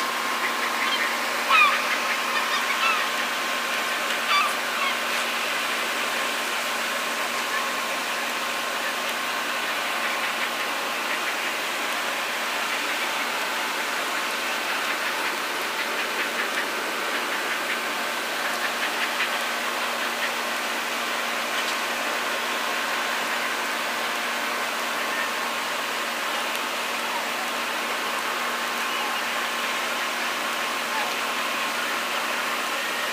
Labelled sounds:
American Herring Gull (Larus smithsonianus)
- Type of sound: begging call
- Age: juvenile
- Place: Yarmouth Harbour, Yarmouth, Nova Scotia, Canada
- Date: 2015-06-30 22:00